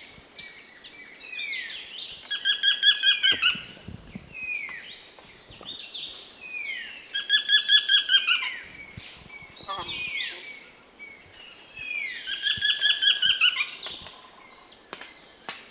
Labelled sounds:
Buff-throated Foliage-gleaner (Automolus ochrolaemus)
- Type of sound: song